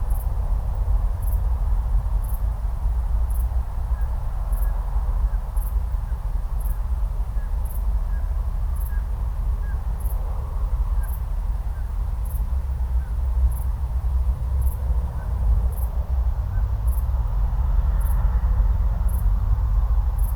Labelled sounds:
Common Scoter (Melanitta nigra)
- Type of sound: nocturnal flight call
- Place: Naturpark-Camping Prinzenholz (near Eutin), Schleswig-Holstein, Germany
- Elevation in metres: 30
- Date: 2020-09-29 21:42